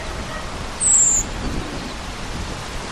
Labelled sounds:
Redwing (Turdus iliacus)
- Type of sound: flight call
- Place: Pléhédel, Côtes-d'Armor, Bretagne, France
- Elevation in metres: 90
- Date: 2020-11-05 10:30
- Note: "Long call": 0.42s. Continuous diurnal recording